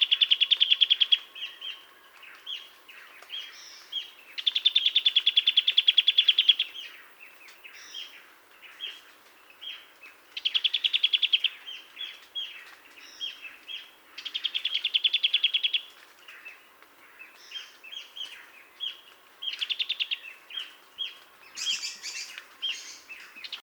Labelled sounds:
Trilling Gnatwren (Ramphocaenus melanurus)
- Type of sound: song